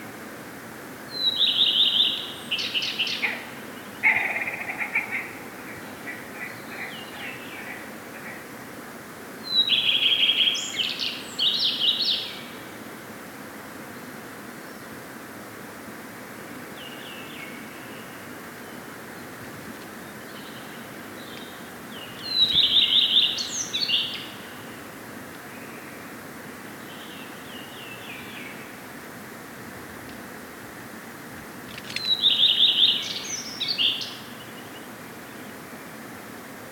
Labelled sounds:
Common Redstart (Phoenicurus phoenicurus)
- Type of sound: song